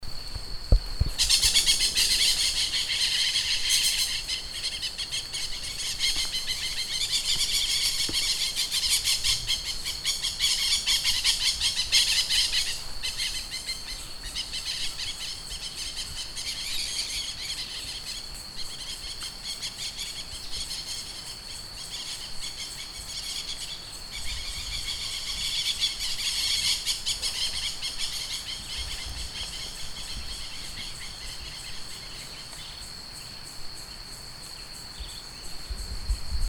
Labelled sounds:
Maroon-bellied Parakeet (Pyrrhura frontalis)
- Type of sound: alarm call
- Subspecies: chiripepe
- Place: Reserva Yasi Yatere (area PP Mocona), El Soberbio, Guarani, Misiones, Argentina
- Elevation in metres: 140
- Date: 2012-12-27 10:00